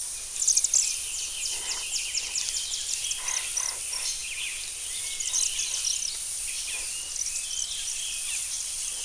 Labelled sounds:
Vaux's Swift (Chaetura vauxi)
- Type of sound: call
- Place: El Naranjo area, San Luis Potosí, Mexico
- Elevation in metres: 200
- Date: 2000-06-06 11:00
- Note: ID certainty 100%. (Archiv. tape 104 side B track 18 seq. A)